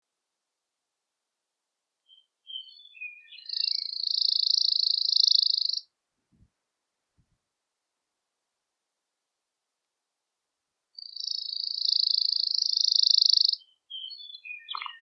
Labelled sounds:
Chipping Sparrow (Spizella passerina)
- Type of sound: song
- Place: Opal City, Crooked River National Grasslands, Jefferson County, Oregon, United States
- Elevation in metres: 950
- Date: 2018-06-09 14:41